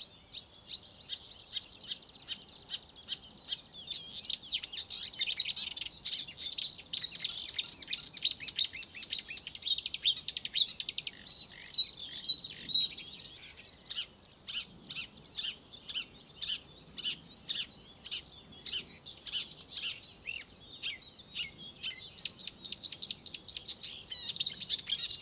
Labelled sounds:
Marsh Warbler (Acrocephalus palustris)
- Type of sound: song